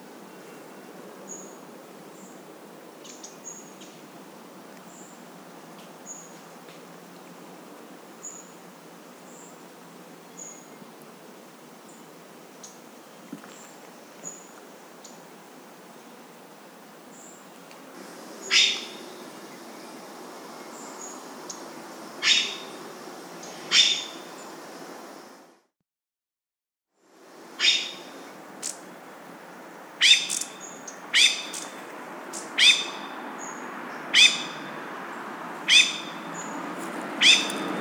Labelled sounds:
Unicolored Jay (Aphelocoma unicolor)
- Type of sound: call